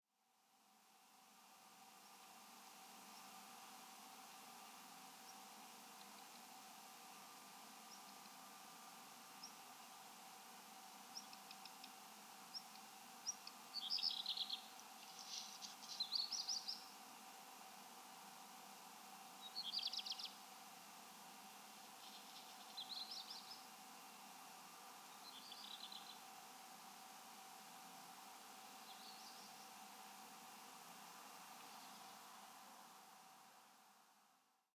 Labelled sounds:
Black Redstart (Phoenicurus ochruros)
- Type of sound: flight call, nocturnal flight call, song
- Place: Panazol, Haute-Vienne, Nouvelle-Aquitaine, France
- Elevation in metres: 300
- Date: 2022-04-18 04:57